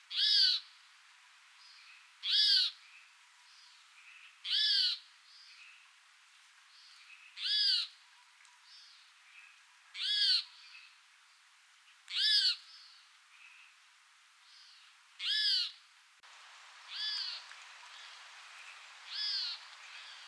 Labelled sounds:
Spotted Towhee (Pipilo maculatus)
- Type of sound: call